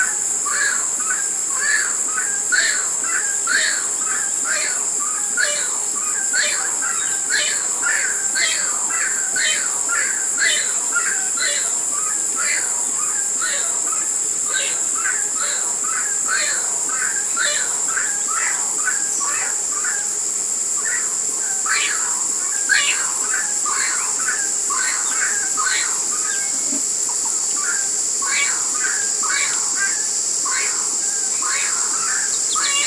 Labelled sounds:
Pale-vented Bush-hen (Amaurornis moluccana)
- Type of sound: call